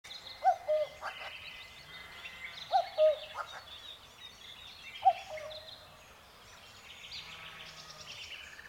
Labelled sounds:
Common Cuckoo (Cuculus canorus)
- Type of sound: flight call, song
- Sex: male
- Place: río jándula, sierra de andújar, jaén, andalucía, Spain
- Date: 2017-04-19